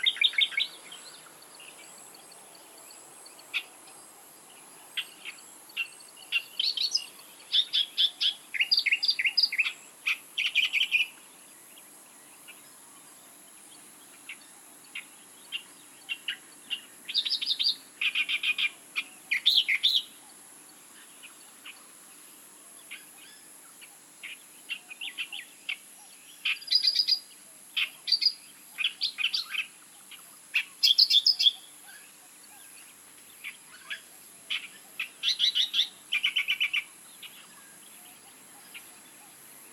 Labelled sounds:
Australian Reed Warbler (Acrocephalus australis)